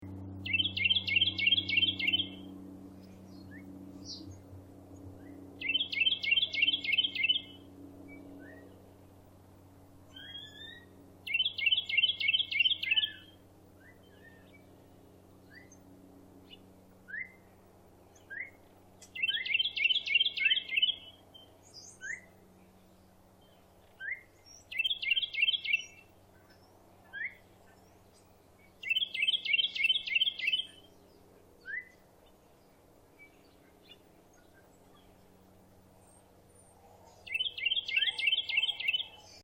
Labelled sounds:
Carolina Wren (Thryothorus ludovicianus)
- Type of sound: call
- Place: New Mexico, Percha Dam State Park W. of I-25, Sierra County, New Mexico, United States
- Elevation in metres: 1300
- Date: 2016-11-26 07:56
- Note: Same bird that was recorded pre-sunrise, with different call. Species is very uncommon in the area. In dense riparian thicket near the Rio Grande